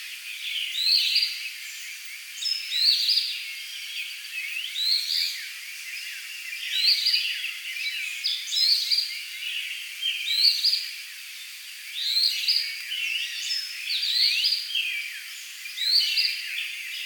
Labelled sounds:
Eastern Phoebe (Sayornis phoebe)
- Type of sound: song